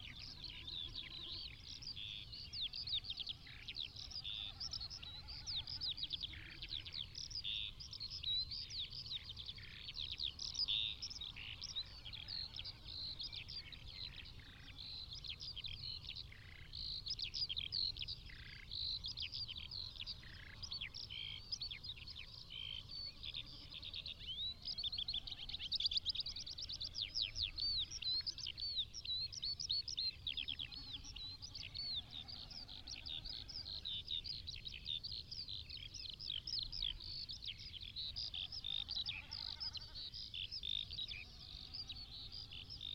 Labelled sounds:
Common Snipe (Gallinago gallinago)